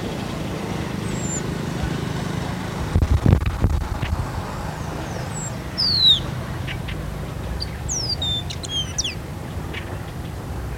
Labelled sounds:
Greyish Baywing (Agelaioides badius)
- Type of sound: song